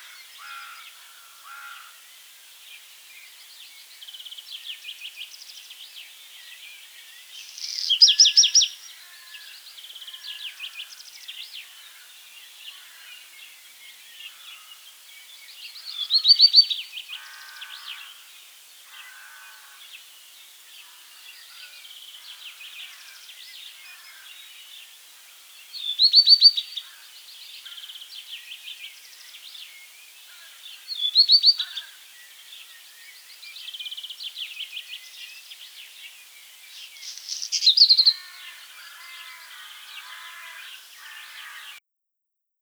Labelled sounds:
Black Redstart (Phoenicurus ochruros)
- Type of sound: song